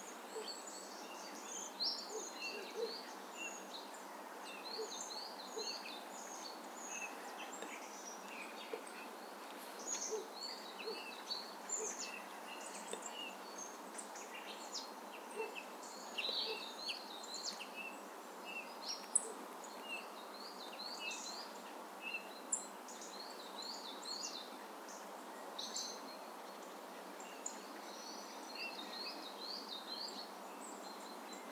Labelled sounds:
Eurasian Bullfinch (Pyrrhula pyrrhula)
- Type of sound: call